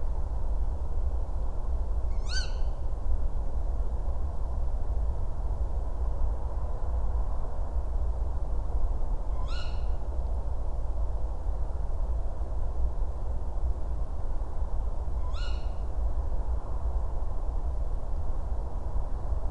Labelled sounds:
Tawny Owl (Strix aluco)
- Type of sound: call